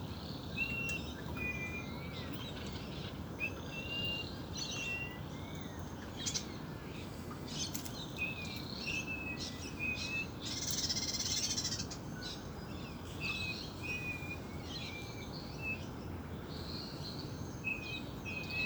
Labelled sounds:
Little Grassbird (Poodytes gramineus)
- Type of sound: duet, song
- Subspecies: goulburni
- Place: Sydney Park (near Alexandria), City of Sydney, New South Wales, Australia
- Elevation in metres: 20
- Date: 2023-12-23 05:57